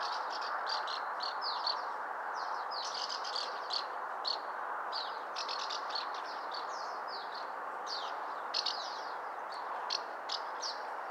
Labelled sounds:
Common House Martin (Delichon urbicum)
- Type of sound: flight call